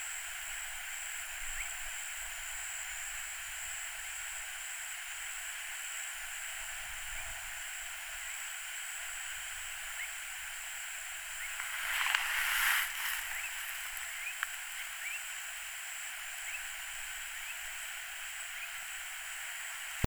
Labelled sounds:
Black-and-white Monjita (Heteroxolmis dominicana)
- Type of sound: call